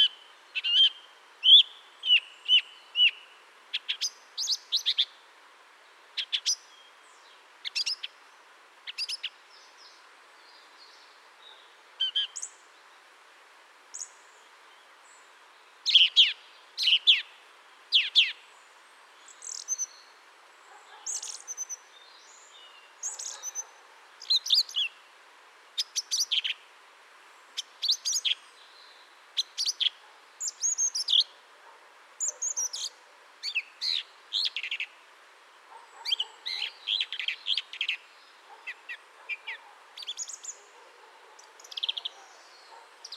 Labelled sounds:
Song Thrush (Turdus philomelos)
- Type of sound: song